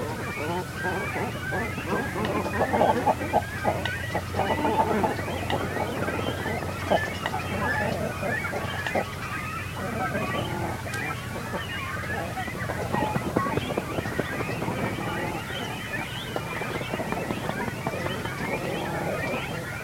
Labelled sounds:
Great Cormorant (Phalacrocorax carbo)